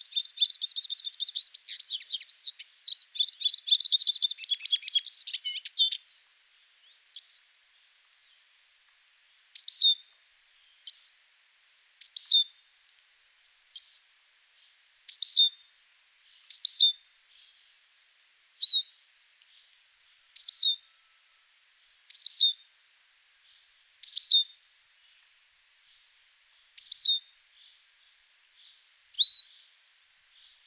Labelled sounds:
Eurasian Siskin (Spinus spinus)